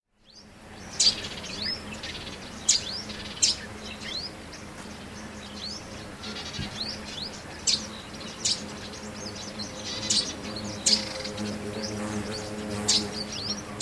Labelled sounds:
Plain Leaf Warbler (Phylloscopus neglectus)
- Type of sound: call
- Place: Al Batinah North Governorate, Oman
- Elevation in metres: 480
- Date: 2014-10-26 8:14